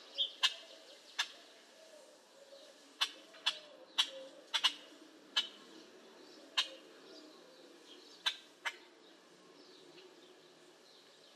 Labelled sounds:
Great-tailed Grackle (Quiscalus mexicanus)